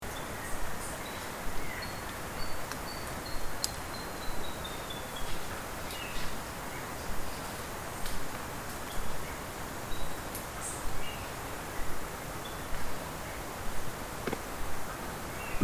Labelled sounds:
Olive Sunbird (Cyanomitra olivacea)
- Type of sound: song
- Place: Mbam et Djerem National Park, island near second camp, riparian vegetation., Cameroon
- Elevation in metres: 750
- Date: 2019-03-04 18:00